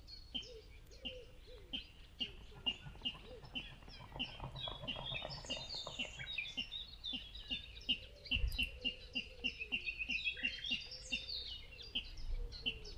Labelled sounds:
Water Rail (Rallus aquaticus)
- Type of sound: song